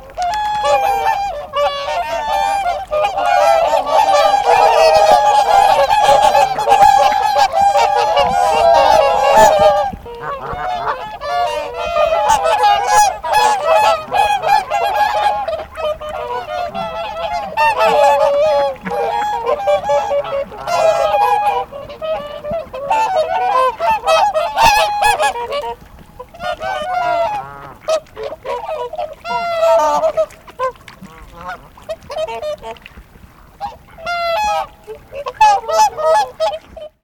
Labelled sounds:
Whooper Swan (Cygnus cygnus)